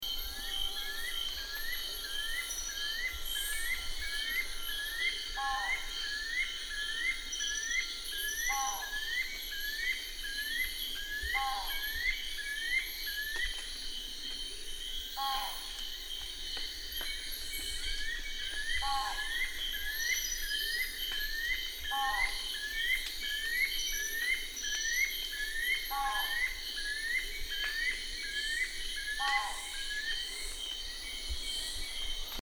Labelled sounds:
Spotted Puffbird (Bucco tamatia)
- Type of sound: song
- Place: Parque Nacional Mapinguari, Porto Velho, Rondônia, Brazil
- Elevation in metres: 120
- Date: 2015-08-09 06:00